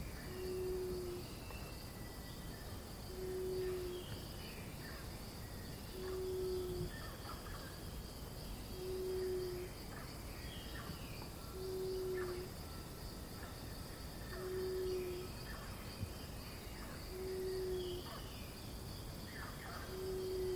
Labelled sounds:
Ruddy Quail-Dove (Geotrygon montana)
- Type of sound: song